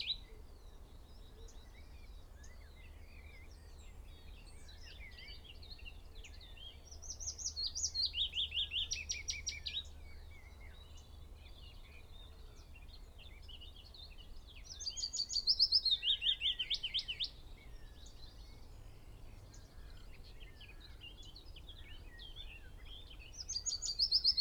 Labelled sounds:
Willow Warbler (Phylloscopus trochilus)
- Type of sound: song